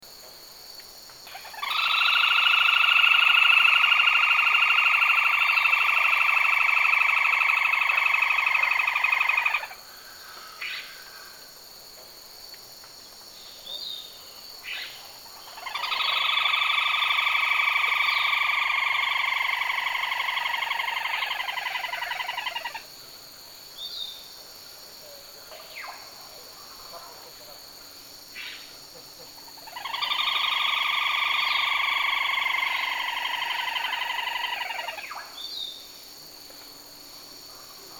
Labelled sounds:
Black-banded Crake (Laterallus fasciatus)
- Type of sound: song
- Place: Sacha Lodge, Rio Napo, Orellana, Ecuador
- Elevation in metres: 250
- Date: 2010-12-07 07:00